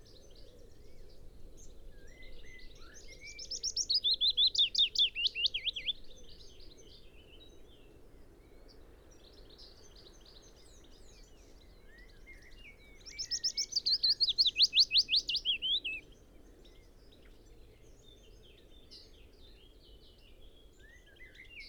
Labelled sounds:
Willow Warbler (Phylloscopus trochilus)
- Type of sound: song